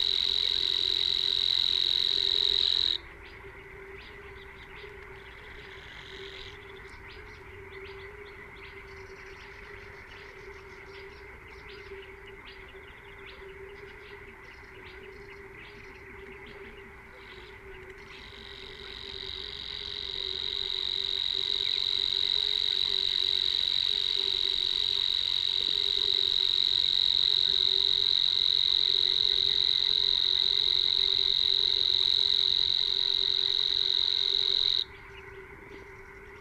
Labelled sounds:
Savi's Warbler (Locustella luscinioides)
- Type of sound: song